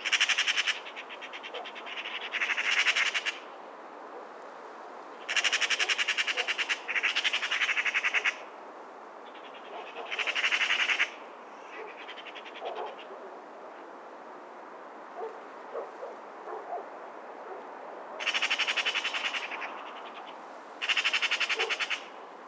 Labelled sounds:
Eurasian Magpie (Pica pica)
- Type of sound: call